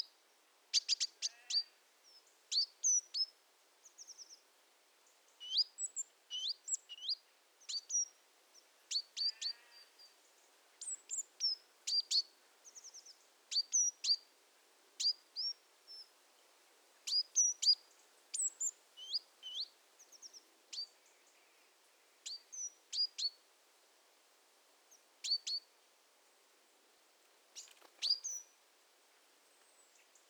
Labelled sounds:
Great Tit (Parus major)